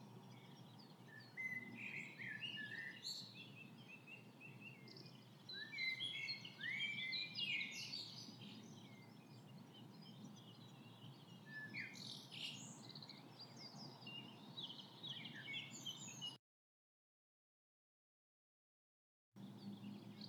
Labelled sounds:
Common Blackbird (Turdus merula)
- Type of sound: song